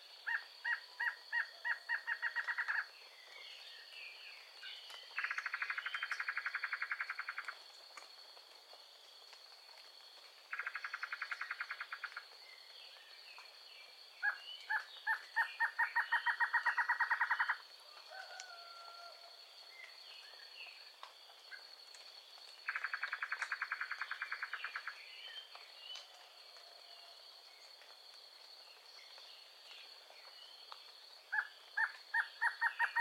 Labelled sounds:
Northern Slaty Antshrike (Thamnophilus punctatus)